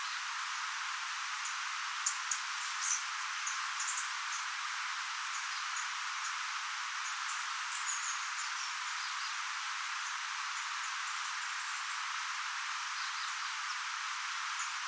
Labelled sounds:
Three-striped Warbler (Basileuterus tristriatus)
- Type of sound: song